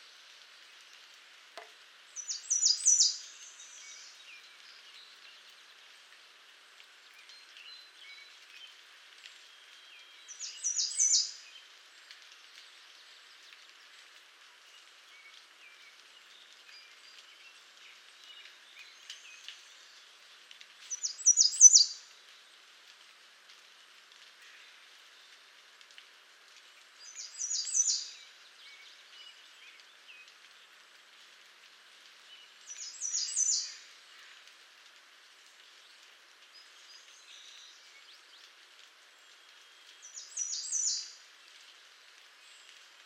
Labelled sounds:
American Redstart (Setophaga ruticilla)
- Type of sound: song